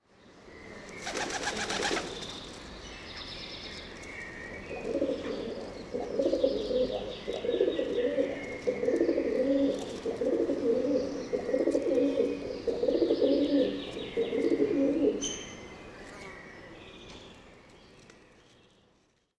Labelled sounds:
Rock Dove (Columba livia)
- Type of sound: song
- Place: Arrondissement de Rouen (near Jumièges), Seine-Maritime, Normandie, Abbaye de Jumièges, France
- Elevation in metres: 10
- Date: 2022-05-20 16:27
- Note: Tascam DR05X and Dodotronic parabole. Thanks to the Abbaye de Jumièges (76)